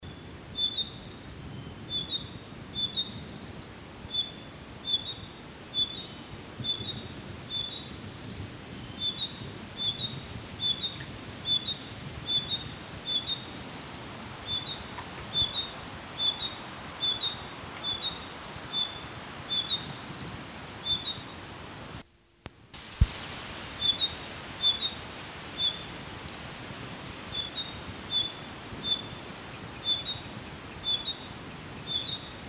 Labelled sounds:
Red-breasted Flycatcher (Ficedula parva)
- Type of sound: call
- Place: Bialowieza, Poland
- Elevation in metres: 170
- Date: 1988-07-02
- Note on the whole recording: Ref. tape 2A 295-313,-324,-334,-341